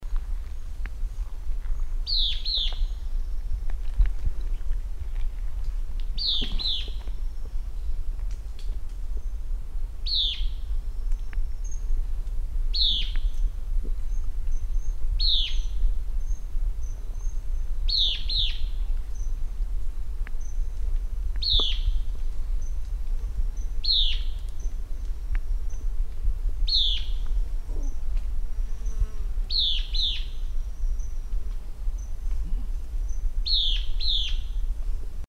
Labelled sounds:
Euler's Flycatcher (Lathrotriccus euleri)
- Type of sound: song
- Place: Marliéria, Marliéria, Minas Gerais, Brazil
- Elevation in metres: 550
- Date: 2015-07-31 13:00